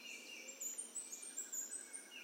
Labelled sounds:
Orange-billed Sparrow (Arremon aurantiirostris)
- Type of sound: song
- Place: Centenario Fragment (Restricted), Panama
- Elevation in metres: 180
- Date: 2021-03-26 06:00
- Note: Singing from close to the floor at an unknown distance